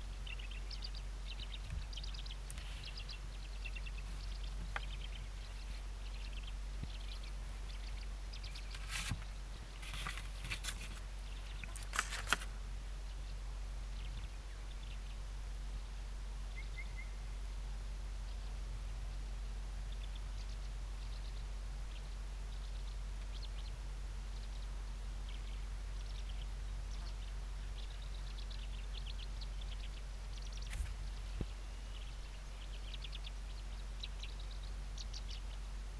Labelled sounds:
Melodious Lark (Mirafra cheniana)
- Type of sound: song